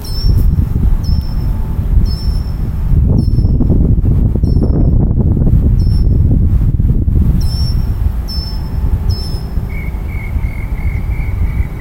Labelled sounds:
Northern Mockingbird (Mimus polyglottos)
- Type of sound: song